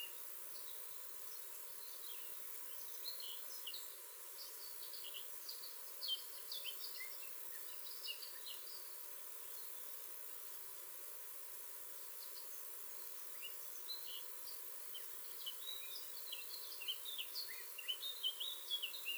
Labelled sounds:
Eurasian Blackcap (Sylvia atricapilla)
- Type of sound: song